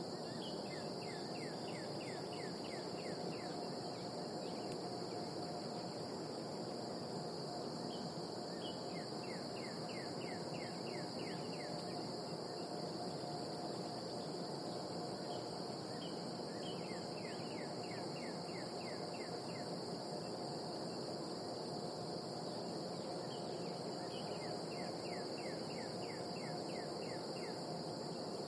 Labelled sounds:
Northern Cardinal (Cardinalis cardinalis)